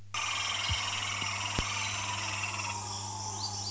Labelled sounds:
Rufous-sided Crake (Laterallus melanophaius)
- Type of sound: song
- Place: Cocha Cashu Biological Station, Manu National Park, Peru
- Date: 2001-09-30
- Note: second half of descending trill. Habitat: Evergreen lowland forest, Flood plain forest. Ref: CC9B430